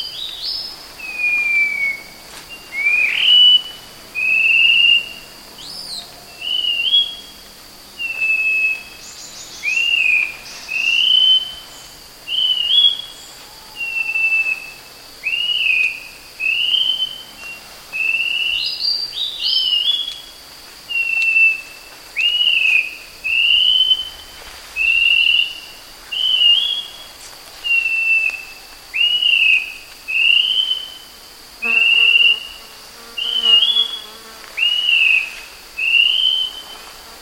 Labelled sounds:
Great Shortwing (Heinrichia calligyna)
- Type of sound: song